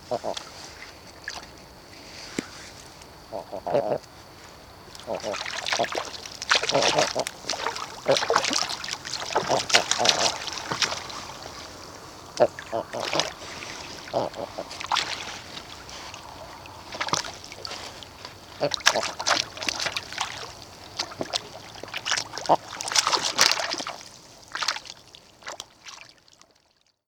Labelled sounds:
Common Eider (Somateria mollissima)
- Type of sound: call